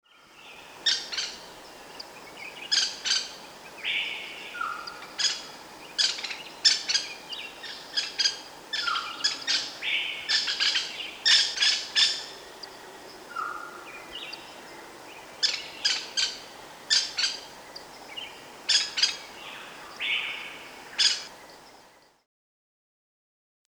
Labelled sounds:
Pale-headed Woodpecker (Gecinulus grantia)
- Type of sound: song
- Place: Cat Tien National Park, Cochinchina, Vietnam
- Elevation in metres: 100